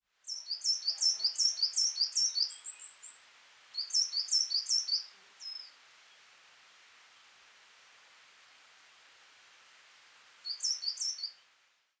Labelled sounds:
Coal Tit (Periparus ater)
- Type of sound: song
- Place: A Paradanta (near Covelo), Pontevedra, Galicia, Spain
- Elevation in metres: 360
- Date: 2017-07-03 13:00
- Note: SennheiserME66-K6/ZOOM H2n ; High Pass Filter 3000Hz 6db